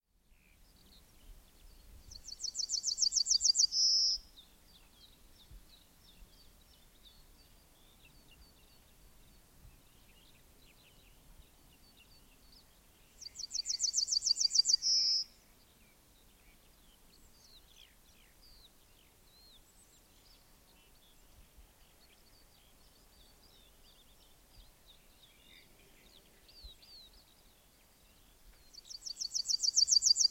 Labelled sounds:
Yellowhammer (Emberiza citrinella)
- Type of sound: song
- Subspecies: citrinella
- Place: Järveküla, Tarvastu Parish, Viljandi County, Estonia
- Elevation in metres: 50
- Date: 2017-07-10 07:00
- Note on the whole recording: Same bird as in XC379221